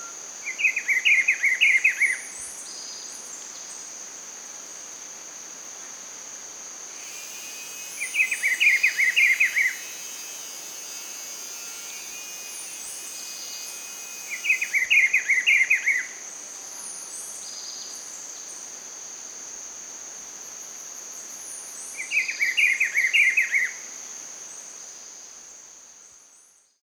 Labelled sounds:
Rufous-browed Peppershrike (Cyclarhis gujanensis)
- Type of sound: song